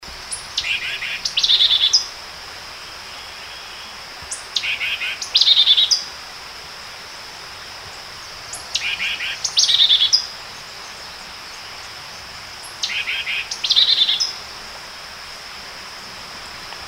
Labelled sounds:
White-eyed Vireo (Vireo griseus)
- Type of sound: song
- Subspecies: griseus
- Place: Cades Cove, Great Smoky Mountains National Park, Tennessee, United States
- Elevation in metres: 600
- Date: 2012-06-20